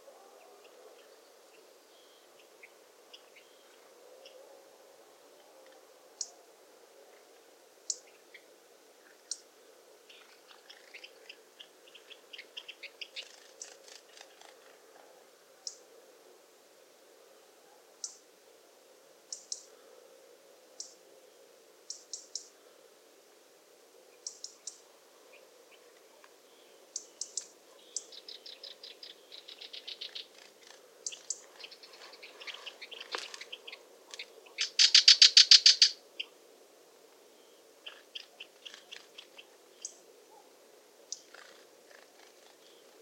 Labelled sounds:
Sardinian Warbler (Curruca melanocephala)
- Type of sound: call